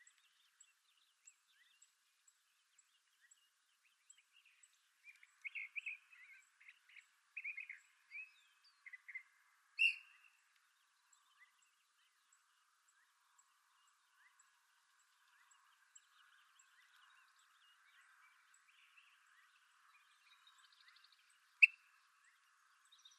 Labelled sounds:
Ash-throated Flycatcher (Myiarchus cinerascens)
- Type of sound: call